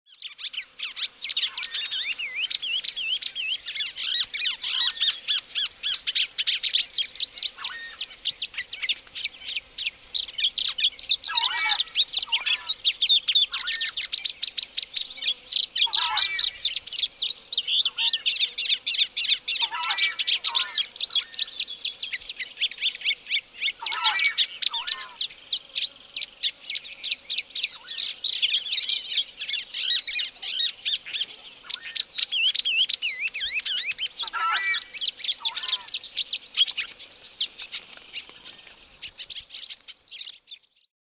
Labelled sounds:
Rusty-collared Seedeater (Sporophila collaris)
- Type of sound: song
- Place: Establecimiento El Dorado (Ruta 1 al sur de Cayastá), Departamento Garay, provincia de Santa Fe, Argentina
- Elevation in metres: 1
- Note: Mimicry (in part)